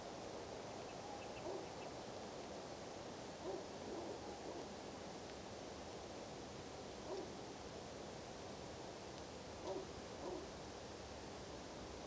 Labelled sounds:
Water Rail (Rallus aquaticus)
- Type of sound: nocturnal flight call
- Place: Arrondissement de Lons-le-Saunier (near Cernon), Jura, Bourgogne-Franche-Comté, France
- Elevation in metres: 650
- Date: 2023-03-18 22:30